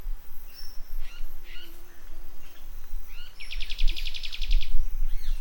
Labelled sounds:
Cinereous Antshrike (Thamnomanes caesius)
- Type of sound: call
- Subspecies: caesius
- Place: Mata do Charme, Boa Nova-BA, Bahia, Brazil
- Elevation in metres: 800
- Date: 2018-09-15 16:45
- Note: Same bird as XC435928